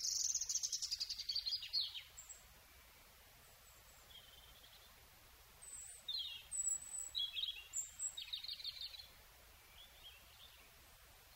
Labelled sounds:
European Robin (Erithacus rubecula)
- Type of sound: song